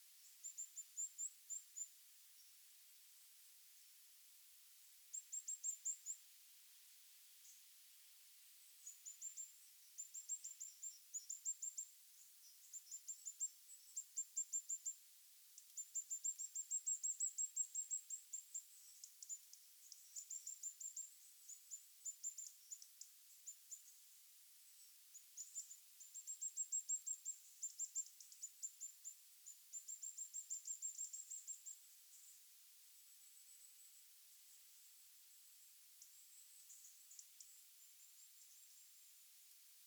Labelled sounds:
Common Firecrest (Regulus ignicapilla)
- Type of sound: call